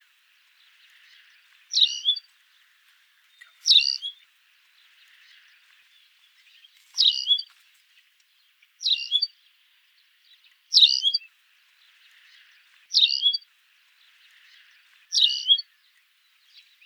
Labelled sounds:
Tawny Pipit (Anthus campestris)
- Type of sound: song
- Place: Braccagni, Grosseto, Italy
- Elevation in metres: 30
- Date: 2012-05-01 06:30